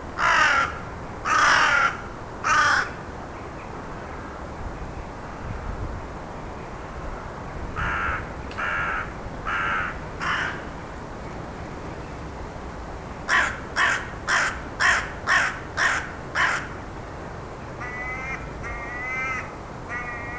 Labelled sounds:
Hooded Crow (Corvus cornix)